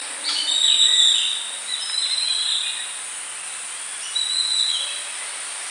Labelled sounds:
Rufous Crab Hawk (Buteogallus aequinoctialis)
- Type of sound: song
- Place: La Poudrière, Cayenne, French Guiana
- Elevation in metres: 0
- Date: 2018-12-08 12:30
- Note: Mangrove